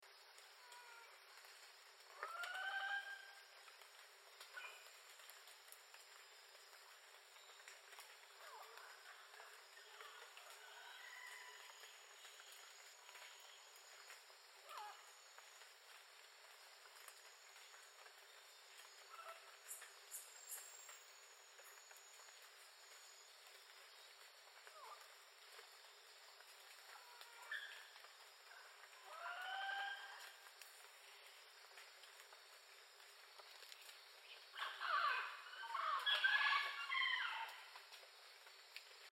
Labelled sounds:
Southern Mealy Amazon (Amazona farinosa)
- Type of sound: begging call
- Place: Finca El Porvenir, Puerto Losada, Colombia
- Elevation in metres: 360
- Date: 2017-10-07 06:30
- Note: Curioso reclamo mientras estaba perchada en canopy, una pareja reclamando a otra cercana